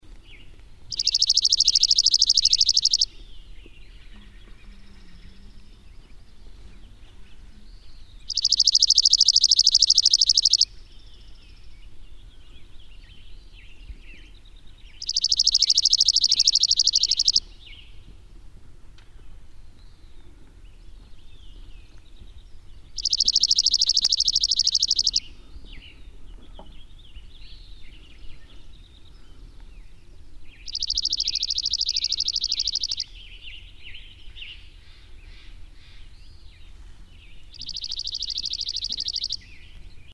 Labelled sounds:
Chipping Sparrow (Spizella passerina)
- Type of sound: song
- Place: Antelope Valley, Sierra County, California, United States
- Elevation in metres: 1500
- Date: 2000-06-13 06:36
- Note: in crown of Jeffrey pine